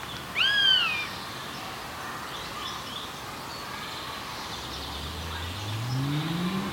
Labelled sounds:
Northern Goshawk (Accipiter gentilis)
- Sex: female
- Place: Berlin, Berlin, Germany
- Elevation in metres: 40
- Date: 2018-07-02 19:11
- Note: see XC423698